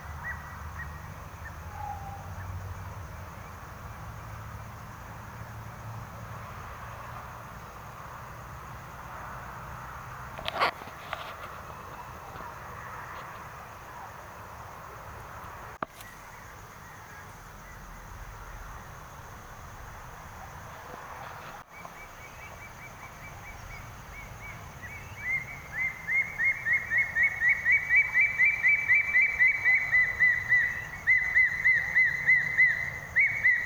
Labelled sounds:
Spotted Thick-knee (Burhinus capensis)
- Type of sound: call